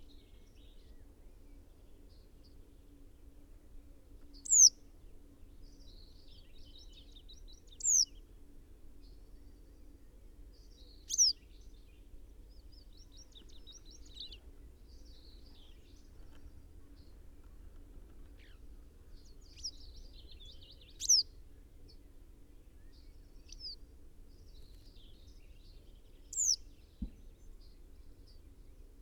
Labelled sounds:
Western Yellow Wagtail (Motacilla flava)